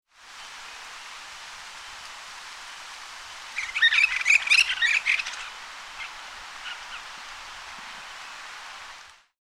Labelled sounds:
Panamanian Flycatcher (Myiarchus panamensis)
- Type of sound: call
- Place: RNA El Paujil, Santander, Colombia
- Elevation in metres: 310
- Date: 2011-02-03 11:00